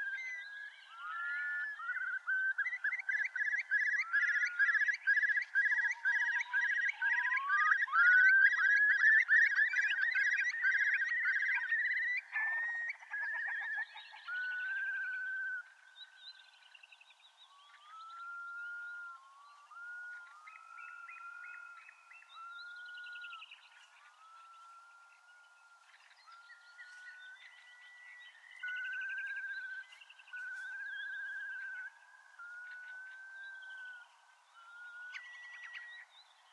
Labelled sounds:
Eurasian Curlew (Numenius arquata)